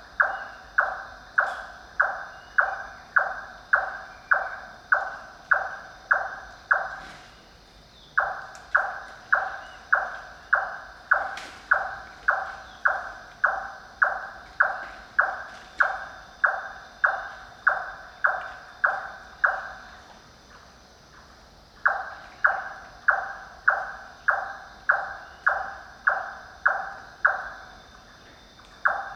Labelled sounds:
Large-tailed Nightjar (Caprimulgus macrurus)
- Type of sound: song